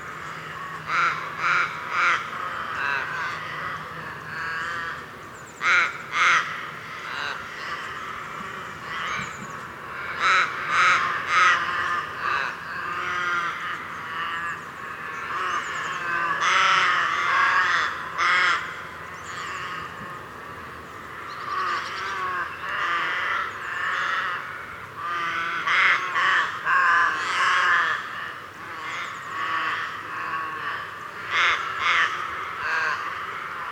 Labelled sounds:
Forest Raven (Corvus tasmanicus)
- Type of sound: call